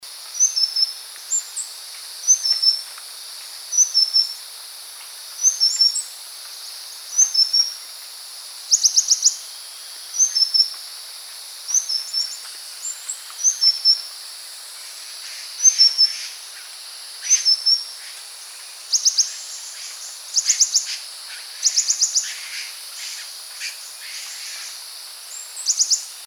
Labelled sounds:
Purple-throated Sunbird (Leptocoma sperata)
- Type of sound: call
- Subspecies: trochilus
- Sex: male
- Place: Near waterfall trail, Samar National Park, Eastern Visayas, Philippines
- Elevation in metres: 190
- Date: 2020-02-21 10:50